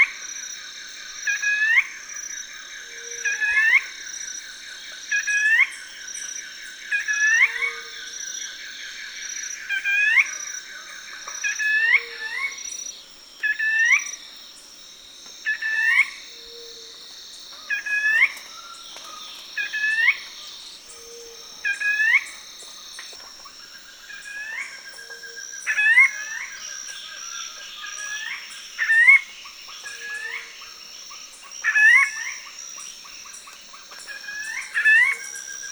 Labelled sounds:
Ruddy Foliage-gleaner (Clibanornis rubiginosus)
- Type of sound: song